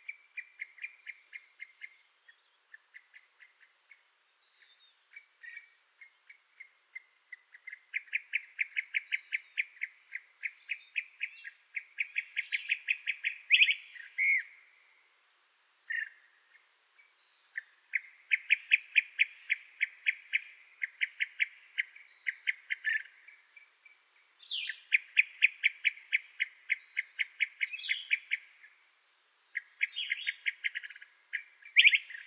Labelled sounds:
Brown-crested Flycatcher (Myiarchus tyrannulus)
- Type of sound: call